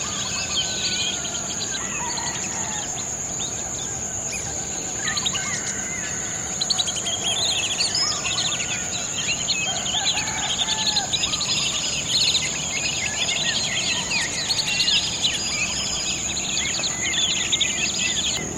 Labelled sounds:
Wandering Whistling Duck (Dendrocygna arcuata)
- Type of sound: call
- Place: Tempasuk paddyfields, Kota Belud, Sabah, Borneo, Malaysia
- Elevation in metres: 10
- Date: 2013-08-13 10:00